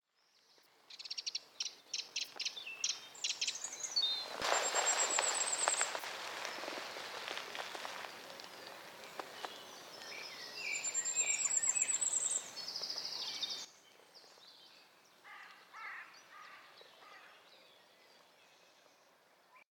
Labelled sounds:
Common Firecrest (Regulus ignicapilla)
- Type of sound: song
- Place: Nansen Hill (Ventnor Downs), Isle of Wight, England, United Kingdom
- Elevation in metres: 170
- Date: 2024-03-21 08:00